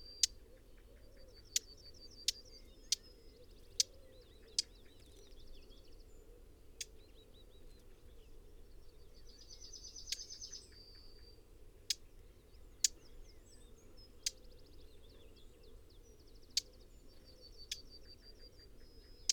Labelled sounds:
Lesser Whitethroat (Curruca curruca)
- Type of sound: call